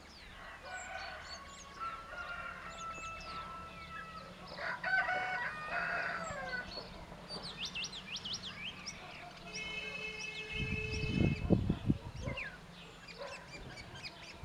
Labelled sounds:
Common Starling (Sturnus vulgaris)
- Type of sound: song